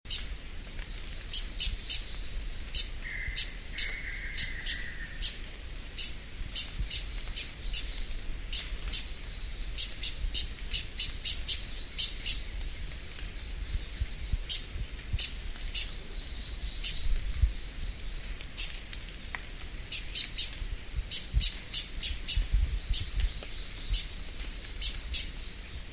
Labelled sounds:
Golden-crowned Warbler (Basileuterus culicivorus)
- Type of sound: call
- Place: RPPN Prima Luna, Nova Trento, Santa Catarina, Brazil
- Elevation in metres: 650
- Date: 2010-03-25 08:30